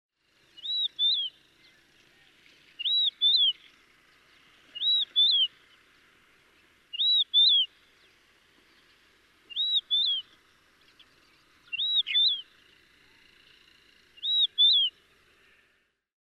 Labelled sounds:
Rufous-naped Lark (Mirafra africana)
- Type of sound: song
- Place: Eluanata dam, Monduli, Tanzania
- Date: 2019-11-09 07:00